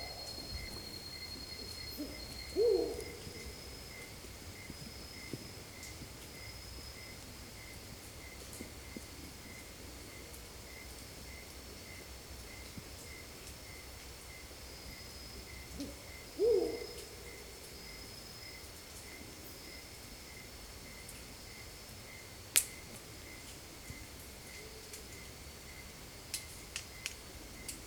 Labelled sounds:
Black-banded Owl (Strix huhula)